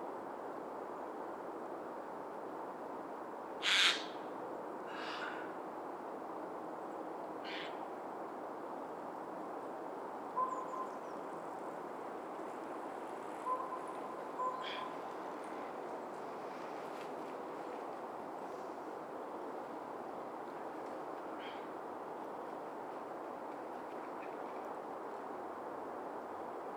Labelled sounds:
Northern Raven (Corvus corax)
- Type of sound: call